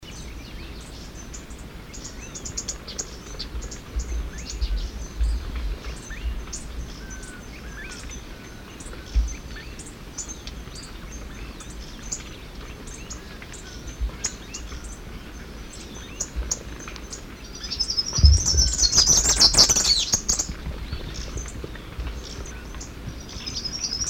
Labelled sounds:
Three-banded Warbler (Basileuterus trifasciatus)
- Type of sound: call, song
- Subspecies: nitidior
- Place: Loja: Celica mts.: w-slope between Celica and Guachanamá, Ecuador
- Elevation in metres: 2450
- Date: 1991-04-13 06:35